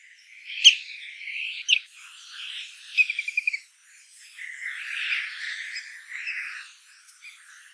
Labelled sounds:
Marsh Sandpiper (Tringa stagnatilis)
- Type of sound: flight call
- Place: Hyères, Var, Provence-Alpes-Côte d'Azur, France
- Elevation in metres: 0
- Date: 2017-03-17 06:30